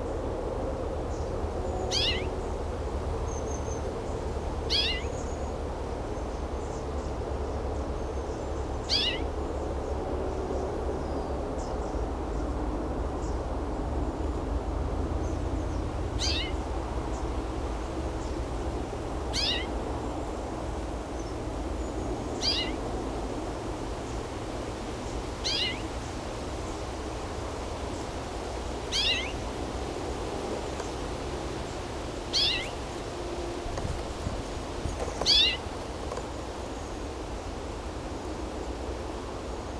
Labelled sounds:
Common Rosefinch (Carpodacus erythrinus)
- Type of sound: alarm call